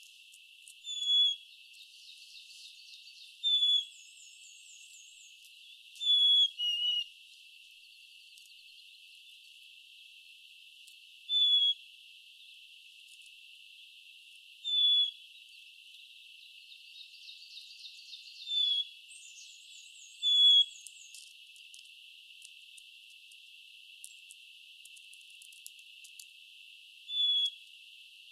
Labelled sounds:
Black-capped Chickadee (Poecile atricapillus)
- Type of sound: song
- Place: Canada Rivière Éternité, Saguenay, Quebec, Canada
- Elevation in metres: 15
- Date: 2007-05-22 06:48